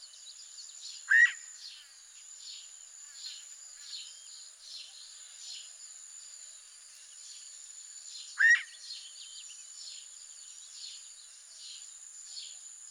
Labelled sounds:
Elegant Quail (Callipepla douglasii)
- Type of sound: song
- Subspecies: douglasii
- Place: Topolobampo, Ahome, Sinaloa, Mexico
- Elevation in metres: 0
- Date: 2020-07-02 08:30